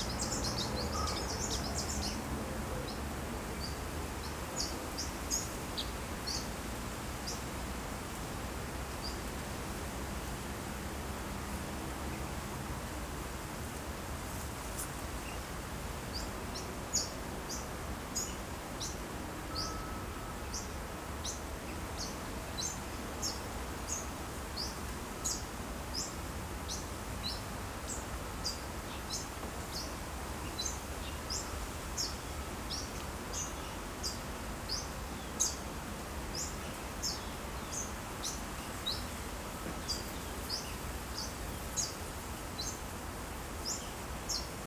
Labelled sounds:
Pin-tailed Whydah (Vidua macroura)